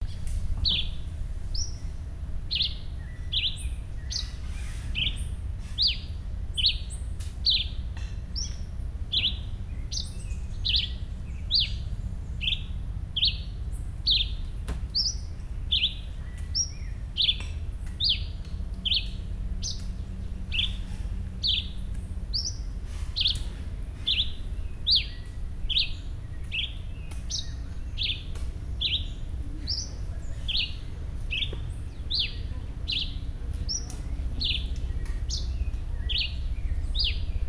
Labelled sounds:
Yellow-green Vireo (Vireo flavoviridis)
- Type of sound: song
- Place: Gamboa, Colon province, Panama
- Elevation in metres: 30
- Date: 2017-03-31 11:47
- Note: Some background noise from a ship passing in the Panama Canal